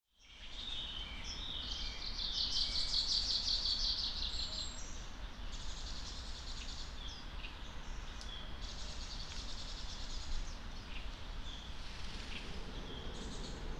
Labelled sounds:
Arctic Warbler (Phylloscopus borealis)
- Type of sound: song
- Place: Qianglianshan Park, Nanjing, Jiangsu, China
- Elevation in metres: 20
- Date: 2019-05-31 08:06
- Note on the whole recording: Foraging in canopy of broadleaf forest, flicking its wings